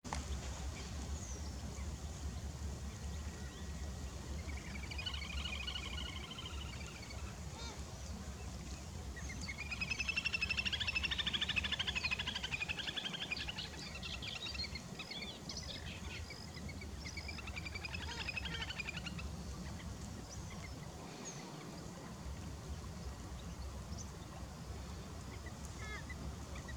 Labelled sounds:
Little Grebe (Tachybaptus ruficollis)
- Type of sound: song
- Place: Marjal dels Moros (Sagunt), Valencia, Comunidad Valenciana, Spain
- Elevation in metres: 0
- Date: 2020-02-21 16:05
- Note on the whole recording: Recorded in a reedbed with waterways. Unedited